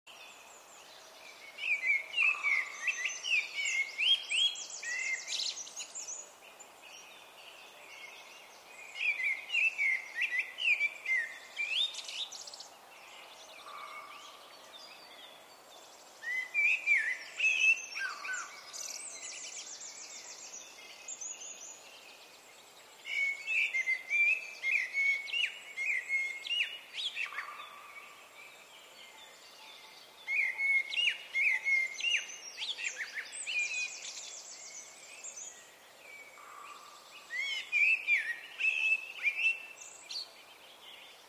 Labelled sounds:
Common Blackbird (Turdus merula)
- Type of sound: song
- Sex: male
- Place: Peña de francia, Salamanca, Castilla y León, Spain
- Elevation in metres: 1500
- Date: 2017-05-03